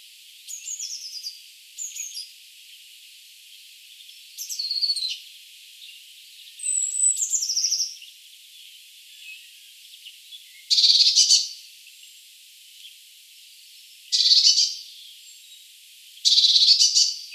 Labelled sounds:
Eurasian Blue Tit (Cyanistes caeruleus)